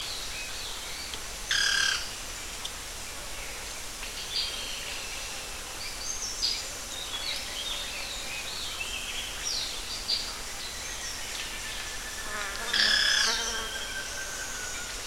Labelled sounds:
Northern Bentbill (Oncostoma cinereigulare)